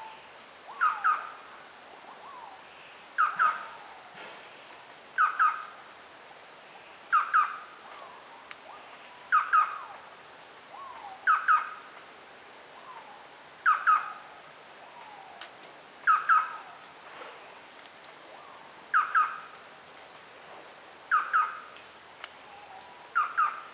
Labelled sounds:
Orange-breasted Trogon (Harpactes oreskios)
- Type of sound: call